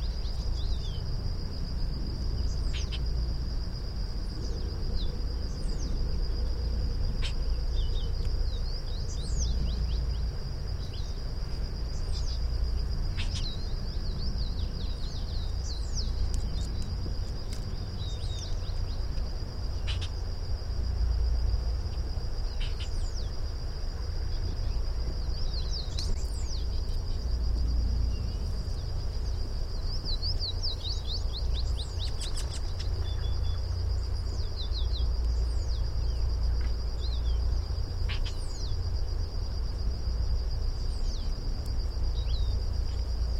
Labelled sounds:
Boucard's Wren (Campylorhynchus jocosus)
- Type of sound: call